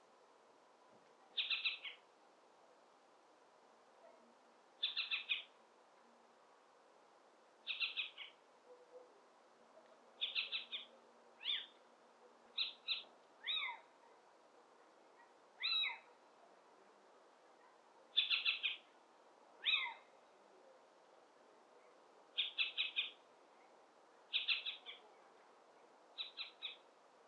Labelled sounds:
Little Owl (Athene noctua)